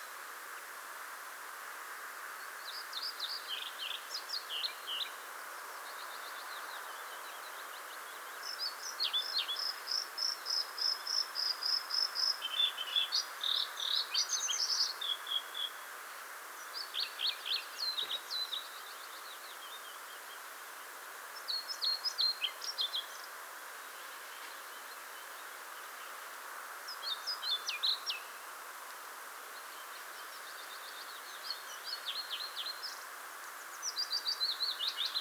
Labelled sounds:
Bluethroat (Luscinia svecica)
- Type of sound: song